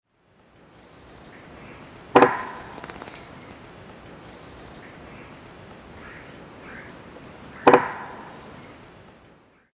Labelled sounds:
Robust Woodpecker (Campephilus robustus)
- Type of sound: song
- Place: Peninsula, Andresito, Misiones, Argentina
- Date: 1997-04-13